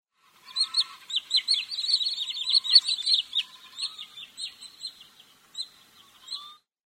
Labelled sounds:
Wood Sandpiper (Tringa glareola)
- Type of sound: call
- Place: Hjälstaviken, Uppland, Sweden
- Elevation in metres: 50
- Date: 2011-05-09 22:45